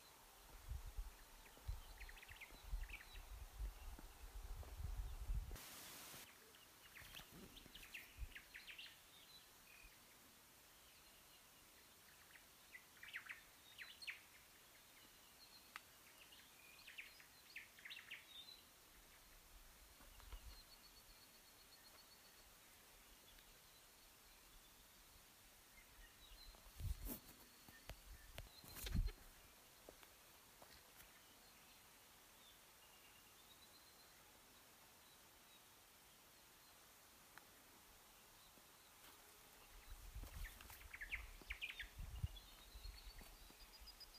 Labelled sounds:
Omao (Myadestes obscurus)
- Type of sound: song
- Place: Puʻu ʻŌʻō trail, Hawaii County, Hawaii, United States
- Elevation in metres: 1700
- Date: 2017-01-03 13:00